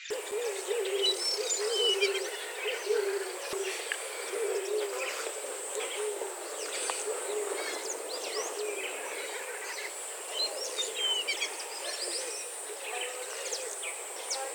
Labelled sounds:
Silverbird (Empidornis semipartitus)
- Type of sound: song
- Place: Bariadi, Shinyanga Region, Tanzania
- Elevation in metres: 1700
- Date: 2018-06-11 10:30